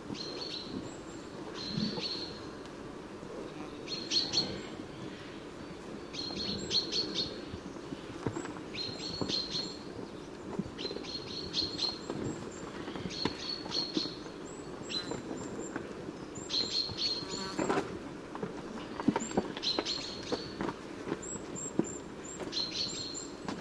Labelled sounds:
Common Chaffinch (Fringilla coelebs)
- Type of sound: call